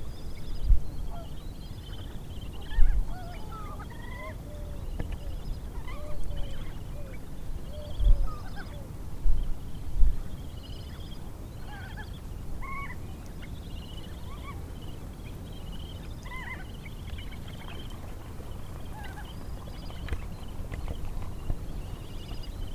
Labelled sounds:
Crab-plover (Dromas ardeola)